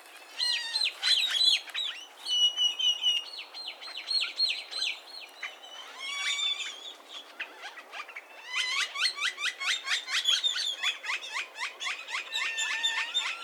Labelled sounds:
Great-tailed Grackle (Quiscalus mexicanus)